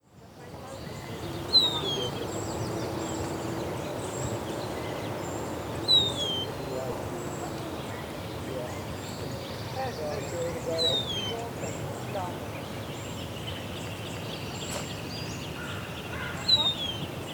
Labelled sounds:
Lesser Goldfinch (Spinus psaltria)
- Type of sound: call
- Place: Santa Barbara, California, Botanical Gardens, United States
- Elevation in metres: 220
- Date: 2018-04-23 9:20